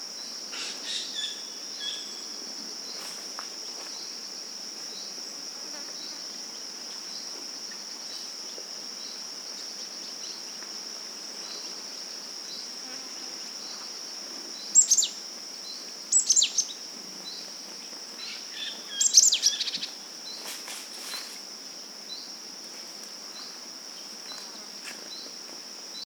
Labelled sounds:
Cinereous Tit (Parus cinereus)